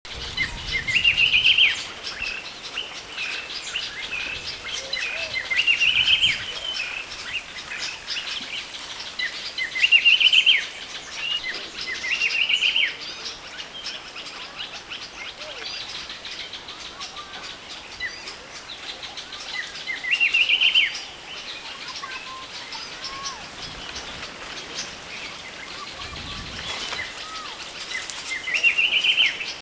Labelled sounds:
Whistling Cisticola (Cisticola lateralis)
- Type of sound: song
- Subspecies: antinorii
- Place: Kavirondo Escarpment, Kenya
- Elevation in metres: 1500
- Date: 2012-02-18 08:30